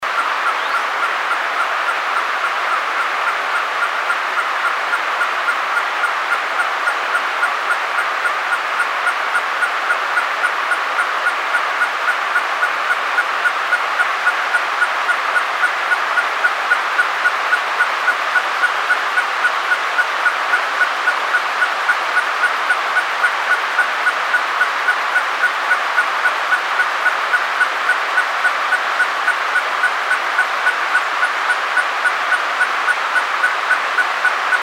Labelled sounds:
Large-footed Tapaculo (Scytalopus macropus)
- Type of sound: song
- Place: Huancayo-Pariahuanca road near Chilifruta, Junín, Peru
- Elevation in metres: 3300
- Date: 2008-04-30 16:44